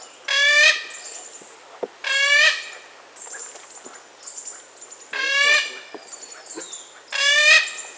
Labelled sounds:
Black-billed Mountain Toucan (Andigena nigrirostris)
- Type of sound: song
- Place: R. N. Rio Blanco, Caldas, Colombia
- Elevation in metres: 2200
- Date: 2020-01-26 14:00